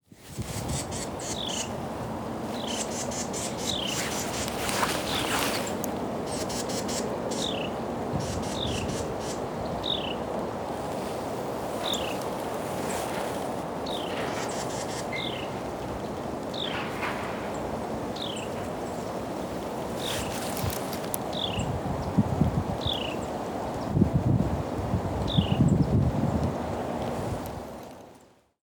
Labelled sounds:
Carolina Wren (Thryothorus ludovicianus)
- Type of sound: call
- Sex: female, male
- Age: adult
- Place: Pollywog Pond, Nueces County, Texas, United States
- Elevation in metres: 0
- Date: 2022-02-24 16:59
- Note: 10 note down slur and scold, two birds in brush along a stream